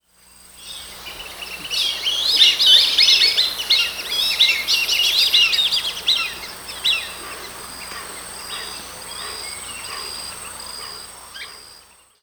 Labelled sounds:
Black-bellied Whistling Duck (Dendrocygna autumnalis)
- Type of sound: flight call
- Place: Caño Orosi, Finca Candalayes, Vereda Candalayes, Trinidad, Casanare, Colombia
- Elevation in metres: 180
- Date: 2012-07-12 09:30
- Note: Bosque galeria, seis en veulo.Reference:OHMJPLEA1010